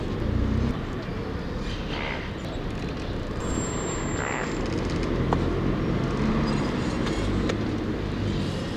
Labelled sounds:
Razorbill (Alca torda)
- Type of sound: call
- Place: Passeig del Carme-Rbla.Pirelli (near Vilanova i la Geltrú), Barcelona, Catalunya, Spain
- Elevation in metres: 0
- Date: 2022-12-04 15:40
- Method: in the hand
- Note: In the harbor. More than 10 razorbill fishing